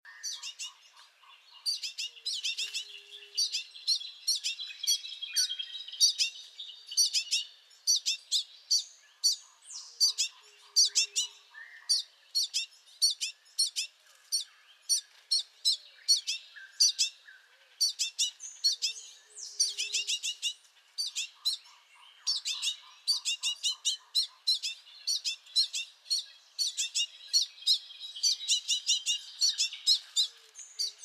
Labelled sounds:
Black-headed Siskin (Spinus notatus)
- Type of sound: call
- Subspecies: forreri
- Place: Reserva Ecológica Sierra de San Juan--La Noria, Nayarit, Mexico
- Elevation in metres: 1300
- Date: 2019-04-26 09:00
- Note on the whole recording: calling while foraging 15 m up; bad passing vehicle; interval shortened at 2:25, after which what looked like courtship feeding was seen, with the female quivering wings and the male giving her food